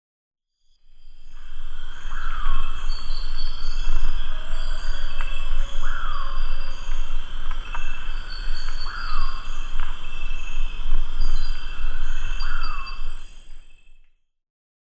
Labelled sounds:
Ocellated Poorwill (Nyctiphrynus ocellatus)
- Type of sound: song
- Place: Ramal Seringal Cachoeira, Xapuri, Acre, Brazil
- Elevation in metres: 260
- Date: 2013-06-25 05:30